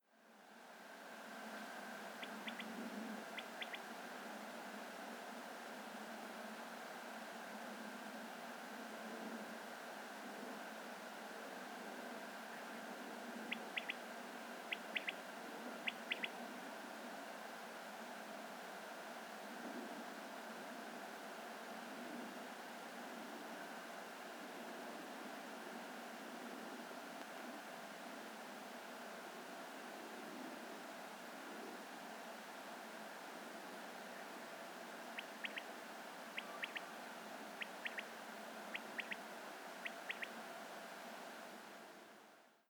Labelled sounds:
Common Quail (Coturnix coturnix)
- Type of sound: flight call
- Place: Tychy Hetmańska (near Tychy), Tychy, śląskie, Poland
- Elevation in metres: 260
- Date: 2019-06-01 02:25
- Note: Nocturnal recording in the city, high pass filter 500 Hz, low pass filter 4500 Hz 6 dB, ZOOM H1